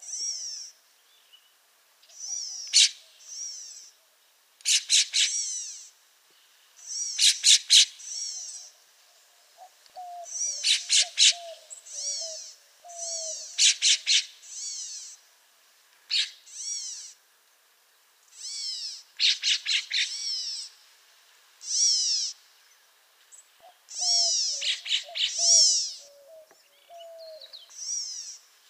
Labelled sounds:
California Gnatcatcher (Polioptila californica)
- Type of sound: call